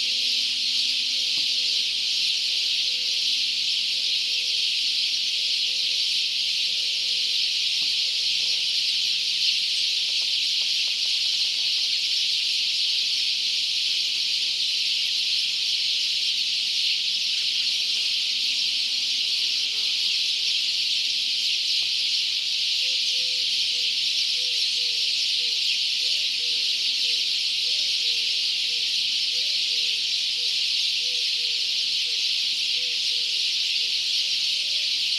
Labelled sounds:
Spanish Sparrow (Passer hispaniolensis)
- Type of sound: call